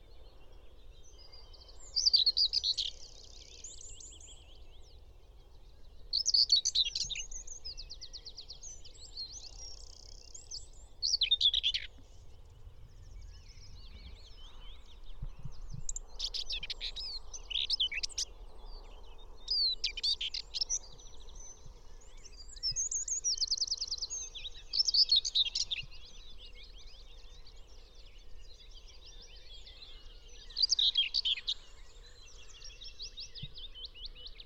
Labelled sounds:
Common Whitethroat (Curruca communis)